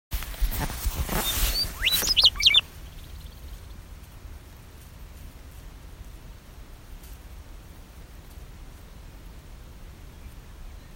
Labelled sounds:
Western Meadowlark (Sturnella neglecta)
- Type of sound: song
- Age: adult
- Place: Connell, Franklin County, Washington, United States
- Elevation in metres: 280
- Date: 2021-03-20 9:31
- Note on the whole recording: Recorded with Voice Record Pro on iPhone7, normalized to -3dB and converted to mp3. Beginning and end trimmed to remove noises by the recordist but otherwise no modifications. Bird was singing from the top of a road sign in the parking lot of the reservoir